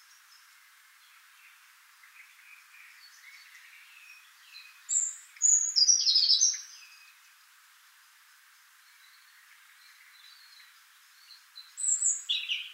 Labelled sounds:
European Robin (Erithacus rubecula)
- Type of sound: song